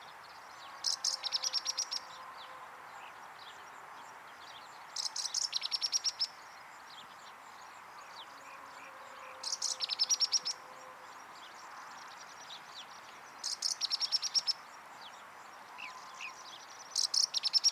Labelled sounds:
Singing Bush Lark (Mirafra cantillans)
- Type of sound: song
- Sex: male
- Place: Salalah, Dhofar Governorate, Oman
- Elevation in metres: 20
- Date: 2023-11-04 15:00
- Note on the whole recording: Perched on the fence. +6dB, due to traffic noise 1000Hz, -6dB